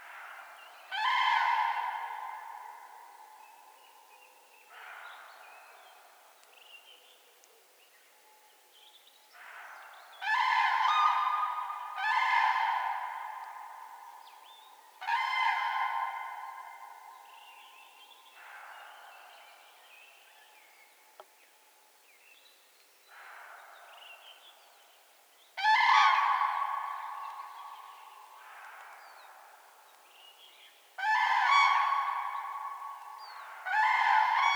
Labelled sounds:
Common Crane (Grus grus)